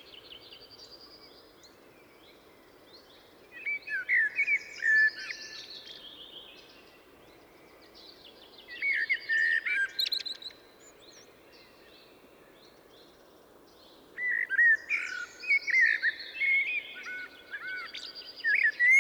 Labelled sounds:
Common Blackbird (Turdus merula)
- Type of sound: song